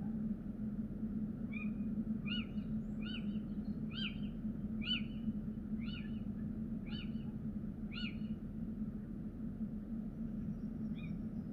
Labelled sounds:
Little Owl (Athene noctua)